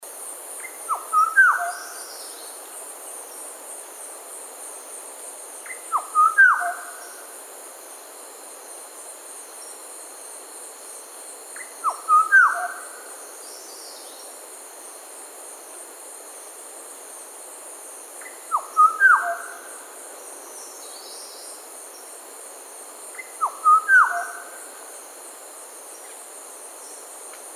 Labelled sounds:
Maroon Oriole (Oriolus traillii)
- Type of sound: song
- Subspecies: robinsoni
- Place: east of Ho Tuyen Lam Lake, Dalat Plateau, Lam Ha District, Lâm Đồng, Vietnam
- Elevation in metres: 1500
- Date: 2014-03-10 13:31
- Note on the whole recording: Same individual as on XC175767, XC175769, XC175771, XC175773